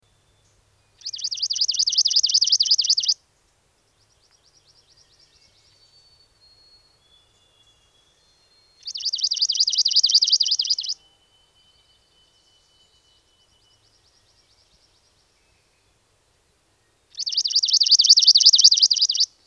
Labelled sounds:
Palm Warbler (Setophaga palmarum)
- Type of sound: song
- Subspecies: hypochrysea
- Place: Chuch Pond Bog, Carroll Co., New Hampshire, United States
- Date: 2010-05-23 06:30